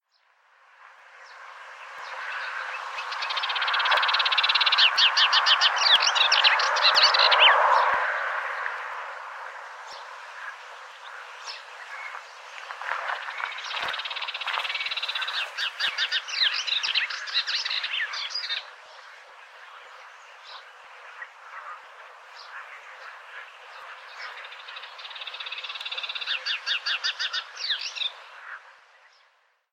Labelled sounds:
Melodious Warbler (Hippolais polyglotta)
- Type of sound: song
- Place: Lespignan, France
- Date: 2012-05-27